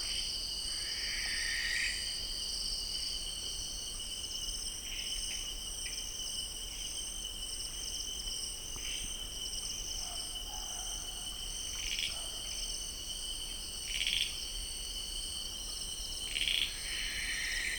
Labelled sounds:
Western Barn Owl (Tyto alba)
- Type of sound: call